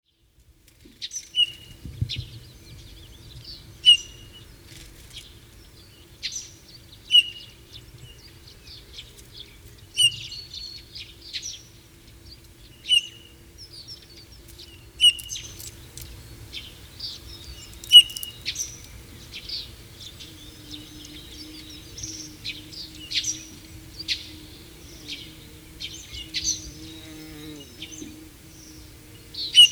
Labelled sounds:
Eurasian Bullfinch (Pyrrhula pyrrhula)
- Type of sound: call
- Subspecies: europaea
- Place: Hulsig St., Skagen, Frederikshavn Municipality, North Denmark Region, Denmark
- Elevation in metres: 10
- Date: 2022-04-29 14:30